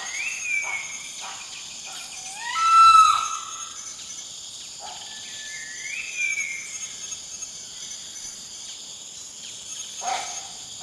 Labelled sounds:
Marail Guan (Penelope marail)
- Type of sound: call